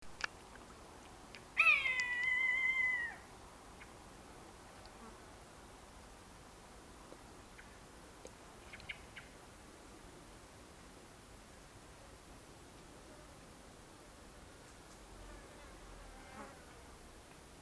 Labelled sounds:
Common Buzzard (Buteo buteo)
- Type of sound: begging call
- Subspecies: vulpinus
- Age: juvenile
- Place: Staroye Akhperdino, Batyrevskiy Rayon, Chuvashia, Russian Federation
- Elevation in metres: 90
- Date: 2016-07-30 12:30